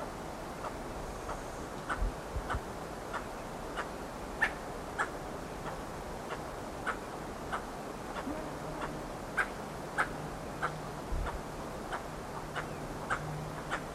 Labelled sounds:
White-throated Toucanet (Aulacorhynchus albivitta)
- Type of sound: song